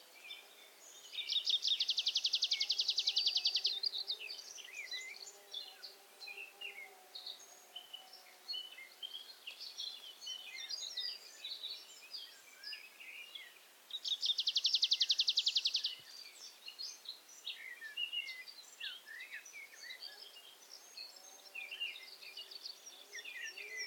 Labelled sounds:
Tree Pipit (Anthus trivialis)
- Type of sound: song